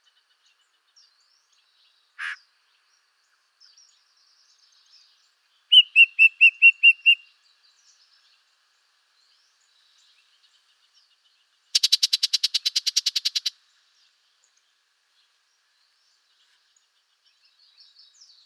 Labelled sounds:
Yellow-breasted Chat (Icteria virens)
- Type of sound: song